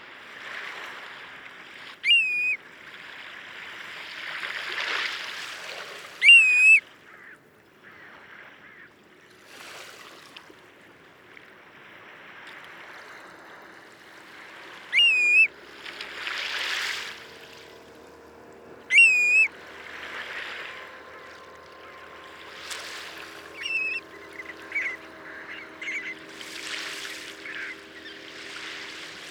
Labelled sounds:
Grey Plover (Pluvialis squatarola)
- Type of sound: call